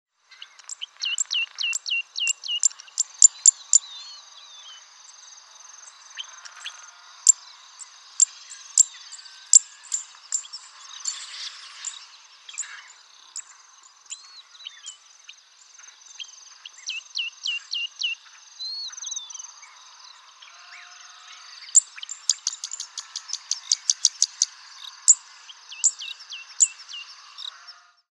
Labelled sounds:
Zitting Cisticola (Cisticola juncidis)
- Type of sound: call
- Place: farms west of Chisamba, Central province, Zambia
- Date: 2017-12-04 05:15